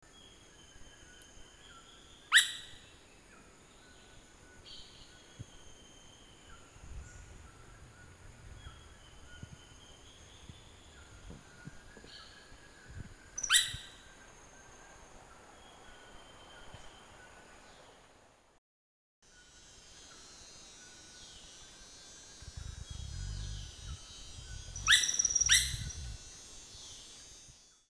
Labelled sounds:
Guianan Red Cotinga (Phoenicircus carnifex)
- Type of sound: call
- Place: camp Aya, Trinité Nature Reserve, French Guiana
- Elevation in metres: 120
- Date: 2009-10-22 07:00